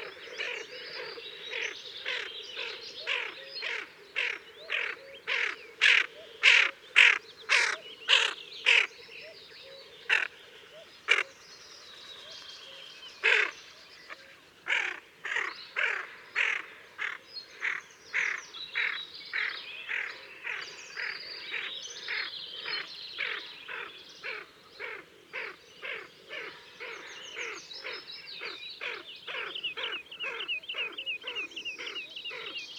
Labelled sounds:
Tufted Duck (Aythya fuligula)
- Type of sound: call